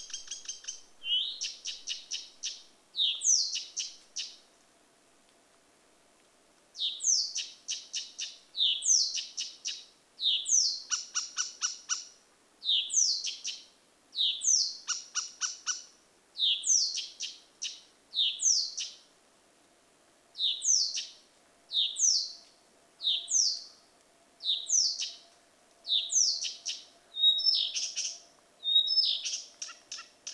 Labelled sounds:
Blyth's Reed Warbler (Acrocephalus dumetorum)